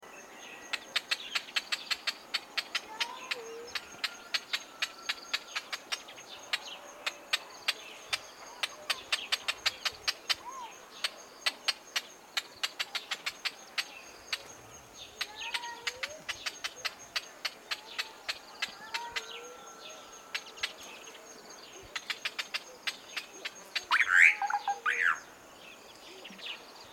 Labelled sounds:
Slate-colored Boubou (Laniarius funebris)
- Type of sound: alarm call, call, song
- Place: Magunga, Homa Bay, Kenya
- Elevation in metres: 1300
- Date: 2016-10-31 07:30